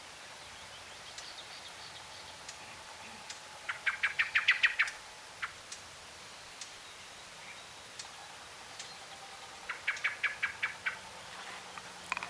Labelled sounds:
Common Blackbird (Turdus merula)
- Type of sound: call